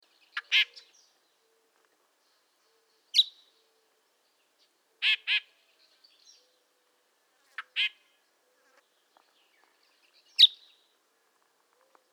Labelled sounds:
Yellow-breasted Chat (Icteria virens)
- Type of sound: song
- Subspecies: auricollis
- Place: San Bernardino National Wildlife Refuge, Cochise County, Arizona, United States
- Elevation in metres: 1100
- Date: 2022-08-05 10:45